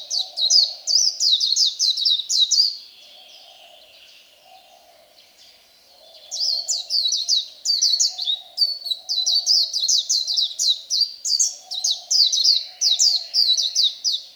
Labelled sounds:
Swinhoe's White-eye (Zosterops simplex)